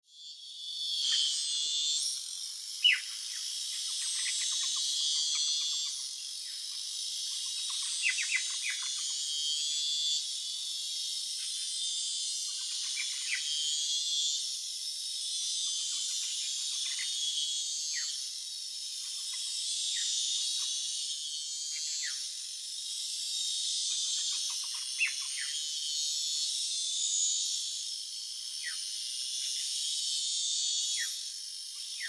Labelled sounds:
Masked Laughingthrush (Pterorhinus perspicillatus)
- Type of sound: call
- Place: Dongping Mountain Park, Xiamen, Fujian, China
- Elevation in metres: 200
- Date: 2020-08-02 09:30